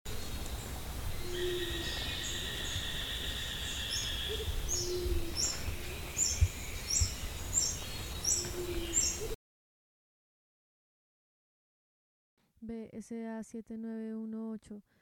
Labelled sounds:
Golden-olive Woodpecker (Colaptes rubiginosus)
- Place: Vereda El Laurel, Hacienda Termópilas, Colombia
- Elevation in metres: 2250
- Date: 2002-02-24